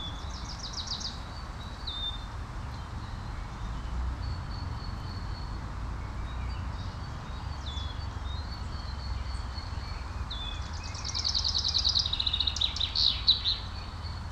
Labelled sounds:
Wood Warbler (Phylloscopus sibilatrix)